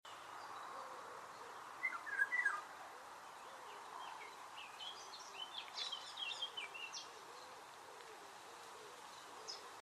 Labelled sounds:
Eurasian Golden Oriole (Oriolus oriolus)
- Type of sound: song
- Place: Handschuhsheimer Feld, (near Heidelberg), Baden-Württemberg, Germany
- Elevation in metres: 110
- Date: 2019-07-07 07:12